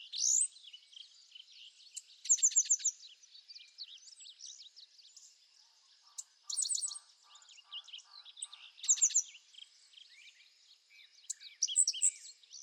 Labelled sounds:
Five-striped Sparrow (Amphispizopsis quinquestriata)
- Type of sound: song